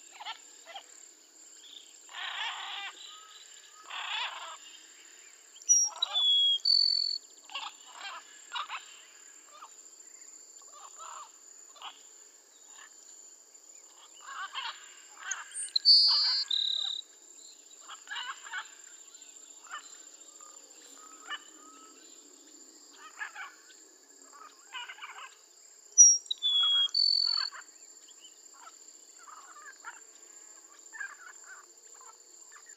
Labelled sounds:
Blue-and-yellow Macaw (Ara ararauna)
- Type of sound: call